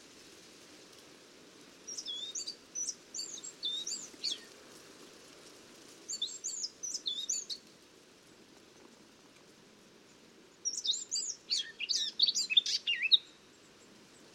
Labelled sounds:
Eurasian Blackcap (Sylvia atricapilla)
- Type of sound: song